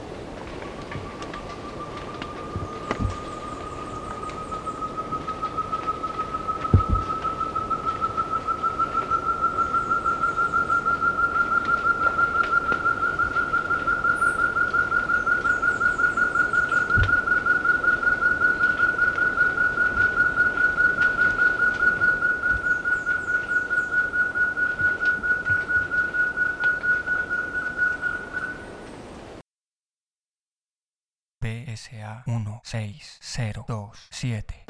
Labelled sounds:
Schwartz's Antthrush (Chamaeza turdina)
- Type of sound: song
- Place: Zona Amortiguación PNN Cueva de los Guacharos, La Argentina, San Agustín, Huila, Colombia
- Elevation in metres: 2120
- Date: 2005-08-11